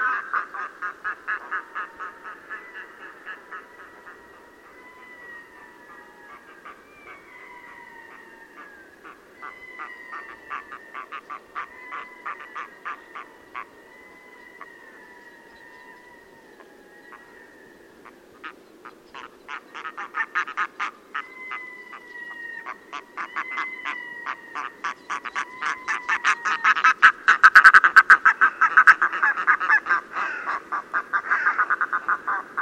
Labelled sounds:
Red-throated Loon (Gavia stellata)
- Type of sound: flight call